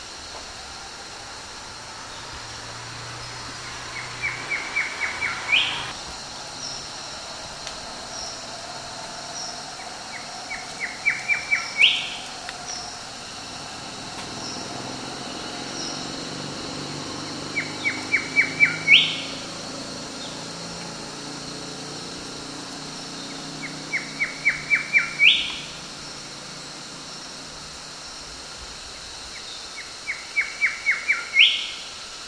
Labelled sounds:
Sulphur-vented Whistler (Pachycephala sulfuriventer)
- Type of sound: song